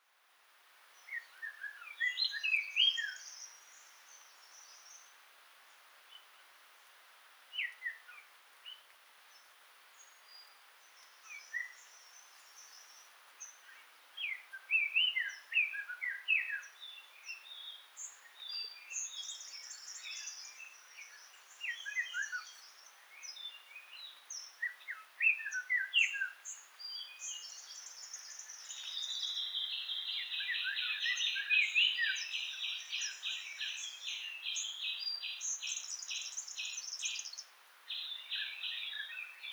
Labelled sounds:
African Hill Babbler (Sylvia abyssinica)
- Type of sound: song
- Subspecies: abyssinica
- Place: Ol Donyo Sabuk National Park, Machakos, Kenya
- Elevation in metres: 2000
- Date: 2019-06-02 11:30